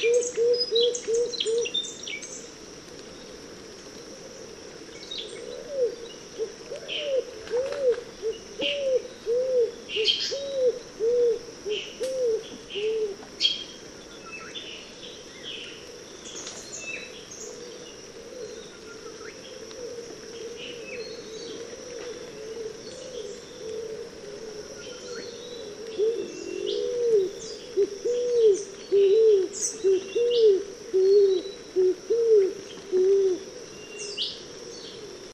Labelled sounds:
Red-bellied Fruit Dove (Ptilinopus greyi)
- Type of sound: song